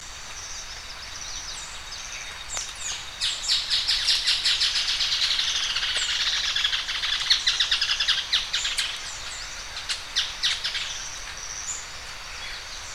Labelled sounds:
Striated Softtail (Thripophaga macroura)